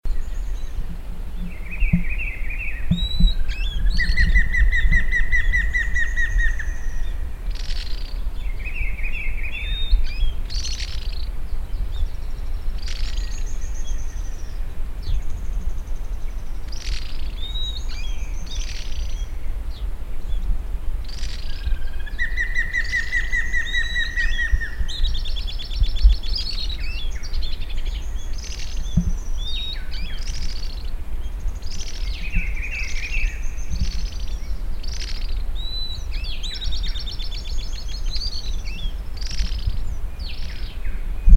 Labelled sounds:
Southern Beardless Tyrannulet (Camptostoma obsoletum)
- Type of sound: call, song
- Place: Serra do Mar State Park. Curucutú, Brazil
- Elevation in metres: 800
- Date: 2010-10-12 06:30
- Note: FNJV 30176